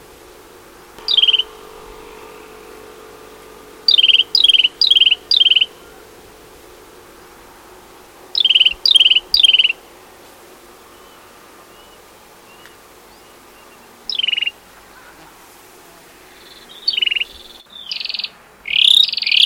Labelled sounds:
Cambodian Tailorbird (Orthotomus chaktomuk)
- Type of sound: call, song
- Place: Phnom Penh, Russei Keo, Kandal, Cambodia
- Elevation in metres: 10
- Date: 2015-02-10 10:30